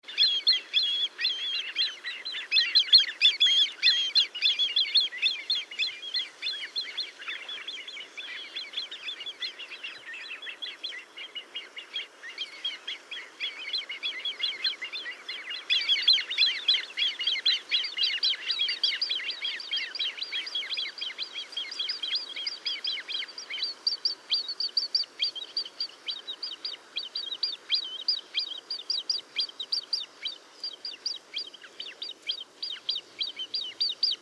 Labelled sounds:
Great Crested Grebe (Podiceps cristatus)
- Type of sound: call
- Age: juvenile
- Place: Garmisch-Partenkirchen (near Grainau), Upper Bavaria, Bavaria, Germany
- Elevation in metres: 1000
- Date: 2014-07-19 06:30